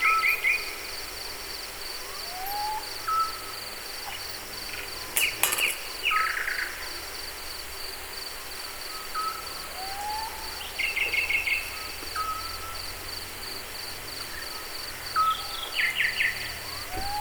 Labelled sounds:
Eurasian Scops Owl (Otus scops)
- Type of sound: song